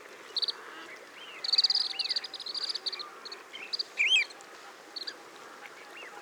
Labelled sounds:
Temminck's Stint (Calidris temminckii)
- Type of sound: flight call
- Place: Zavkhan, Uvs, Mongolia
- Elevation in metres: 1100
- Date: 2022-09-05 18:30